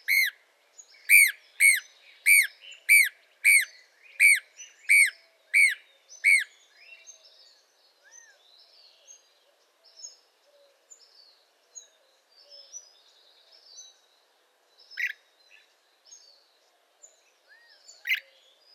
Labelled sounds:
Brown-crested Flycatcher (Myiarchus tyrannulus)